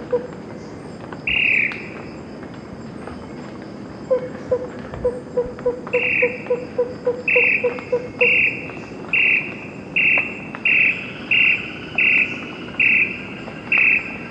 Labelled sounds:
Red-crowned Barbet (Psilopogon rafflesii)
- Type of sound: call